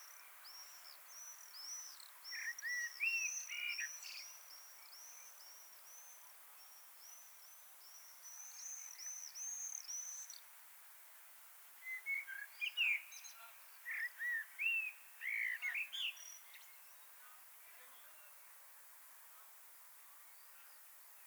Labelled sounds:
Common Swift (Apus apus)
- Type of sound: flight call